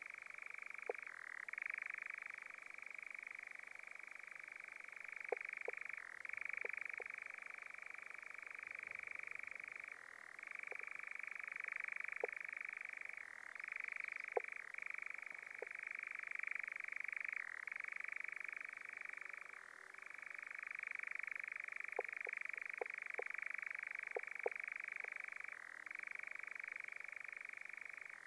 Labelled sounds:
European Nightjar (Caprimulgus europaeus)
- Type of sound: song